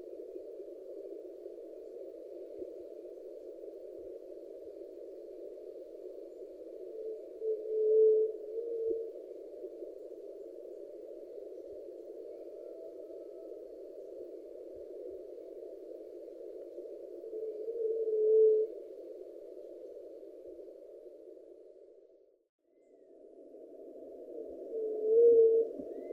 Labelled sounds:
White-tipped Dove (Leptotila verreauxi)
- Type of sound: call